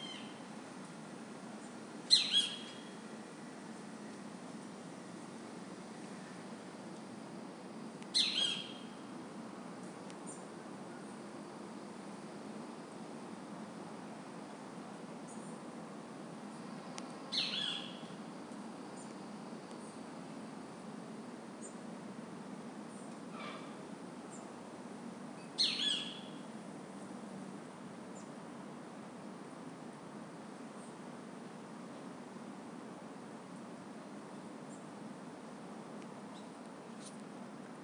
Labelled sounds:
Great Kiskadee (Pitangus sulphuratus)